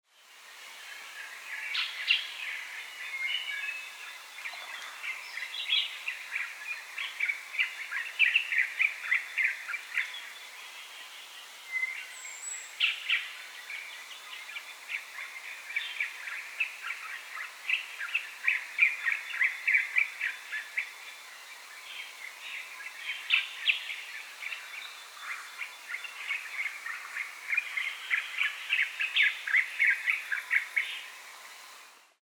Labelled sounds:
Yellow-whiskered Greenbul (Eurillas latirostris)
- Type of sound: call, song
- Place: Ruhija, Bwindi Impenetrable Forest, Kisoro, Western Region, Uganda
- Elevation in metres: 2400
- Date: 2015-02-26 09:42